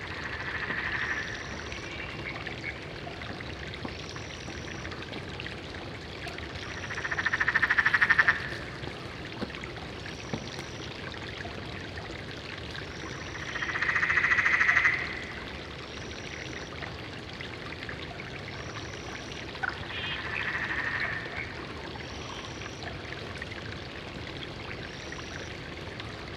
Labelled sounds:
Peron's Tree Frog (Litoria peronii)
- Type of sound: advertisement call